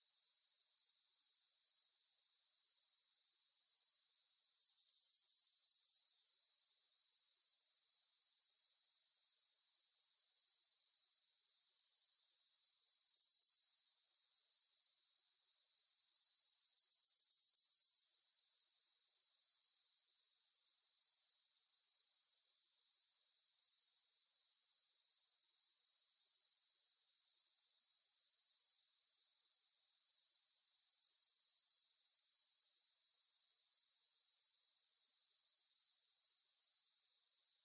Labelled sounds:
Common Firecrest (Regulus ignicapilla)
- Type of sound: call